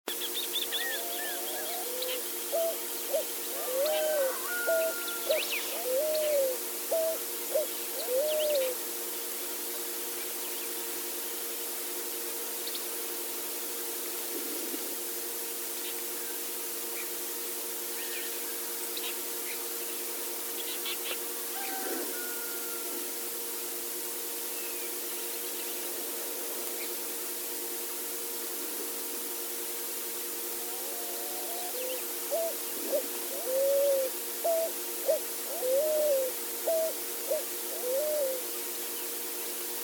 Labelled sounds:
Picazuro Pigeon (Patagioenas picazuro)
- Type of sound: song
- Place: Estancia Perforacion, Santa Cruz dept., Bolivia
- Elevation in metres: 480
- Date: 2001-09-26 11:00
- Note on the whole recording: Natural song from a bird that had just landed in the top of an 8m tall, mostly leafless, tree amid short (2-3m) open chaco vegetation. Misting